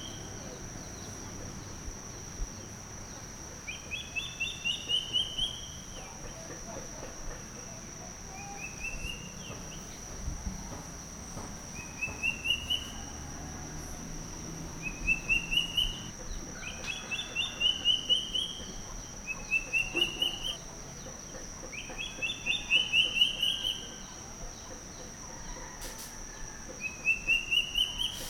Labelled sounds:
Square-tailed Drongo-Cuckoo (Surniculus lugubris)
- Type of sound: song